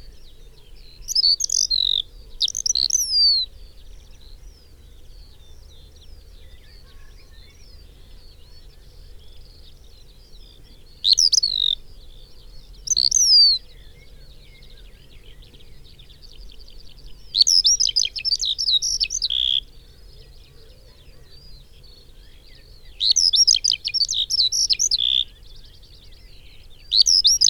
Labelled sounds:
Eurasian Skylark (Alauda arvensis)
- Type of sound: song